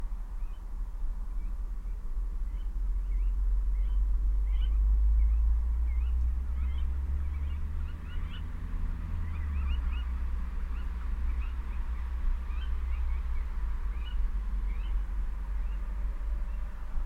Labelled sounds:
Red Knot (Calidris canutus)
- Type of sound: nocturnal flight call
- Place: Great Britain, North Yorkshire, England, United Kingdom
- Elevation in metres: 30
- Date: 2021-05-03 02:30